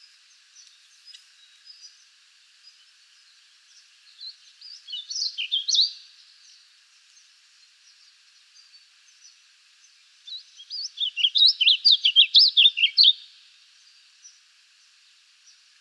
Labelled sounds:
Warbling Vireo (Vireo gilvus)
- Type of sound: song